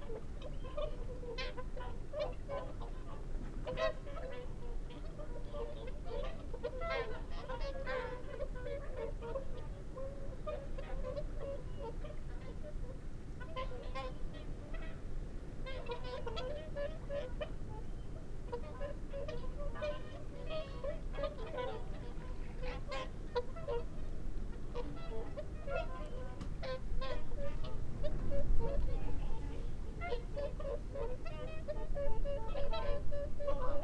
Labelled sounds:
Whooper Swan (Cygnus cygnus)